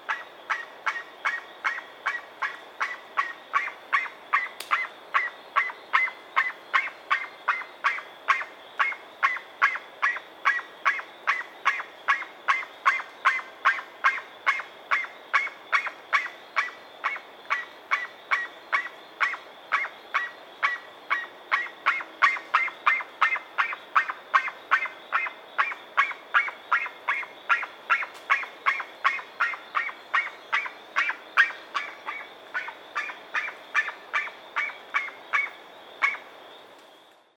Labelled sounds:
Cauca Guan (Penelope perspicax)
- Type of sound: call